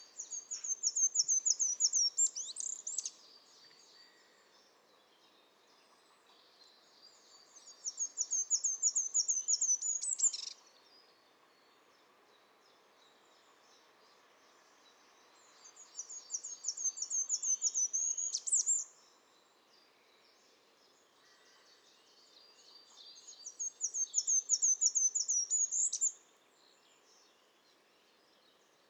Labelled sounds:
Goldcrest (Regulus regulus)
- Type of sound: song
- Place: Ville-d'Avray, Hauts-de-Seine, Île-de-France, France
- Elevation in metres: 130
- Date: 2020-03-28 10:00